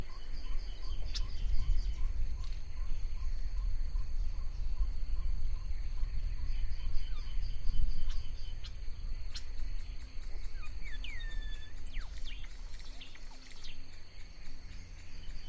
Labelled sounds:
Strange Weaver (Ploceus alienus)
- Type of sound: call, song
- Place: Kahuzi-Biega National Park, Mount Bugulumiza, Congo (Democratic Republic)
- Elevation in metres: 2400
- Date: 2012-04-23
- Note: Natural vocalization. Seen. Pair was present, not sure if song and call are from the same individual